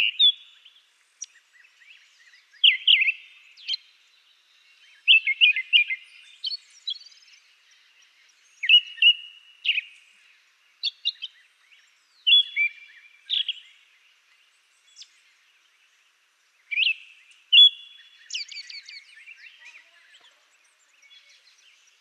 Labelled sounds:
Black Thrush (Turdus infuscatus)
- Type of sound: song